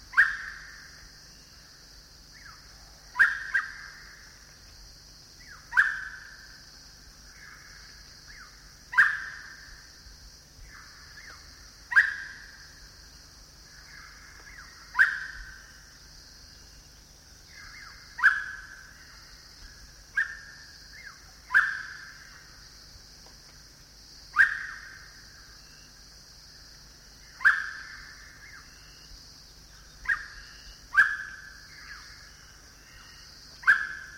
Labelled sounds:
Seram Friarbird (Philemon subcorniculatus)
- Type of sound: call